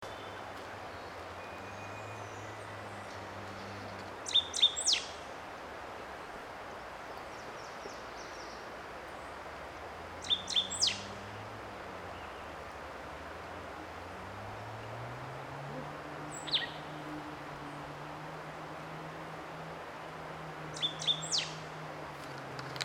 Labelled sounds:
Rusty Sparrow (Aimophila rufescens)
- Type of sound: song
- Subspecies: pyrgitoides
- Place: Carretera al Nor-oeste de Rancho Ebenezer, Departamento de Francisco Morazán, Honduras
- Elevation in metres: 1700
- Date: 2017-05-28 08:30